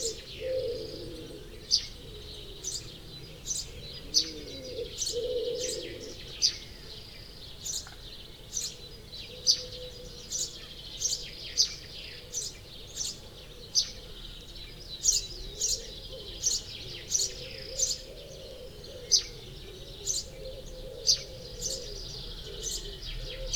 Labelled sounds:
Eurasian Tree Sparrow (Passer montanus)
- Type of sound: call
- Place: Ryedale District (near Helperthorpe), North Yorkshire, England, United Kingdom
- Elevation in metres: 80
- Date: 2014-06-04 05:11
- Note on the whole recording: Tree sparrow call soundscape ... not filtered ... parabolic